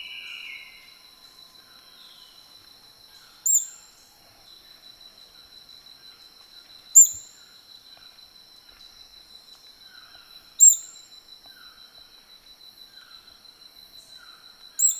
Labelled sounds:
Scarlet-breasted Fruiteater (Pipreola frontalis)
- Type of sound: call